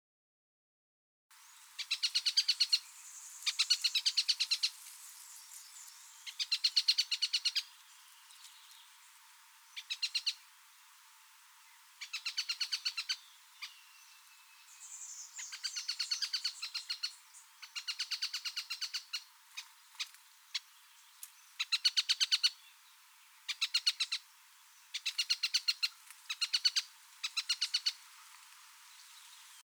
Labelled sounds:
Black-capped Antwren (Herpsilochmus atricapillus)
- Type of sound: call
- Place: Poções, Bahia, Brazil
- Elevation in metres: 950
- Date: 2020-08-06 07:09